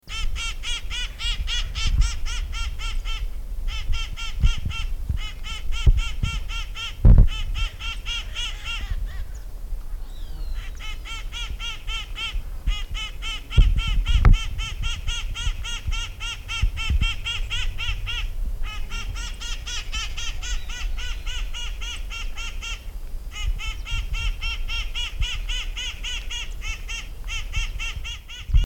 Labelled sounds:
Red-masked Parakeet (Psittacara erythrogenys)
- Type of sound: call
- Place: Celica, Loja, Ecuador
- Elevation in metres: 2200
- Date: 2005-04-18 12:00
- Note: flock of 30 birds